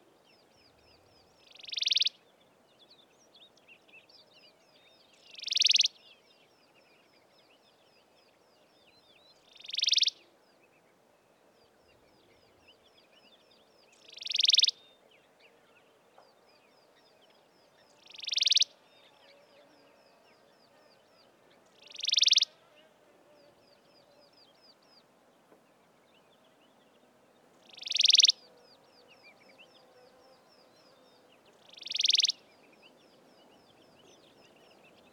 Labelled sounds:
Grey-backed Cisticola (Cisticola subruficapilla)
- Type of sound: call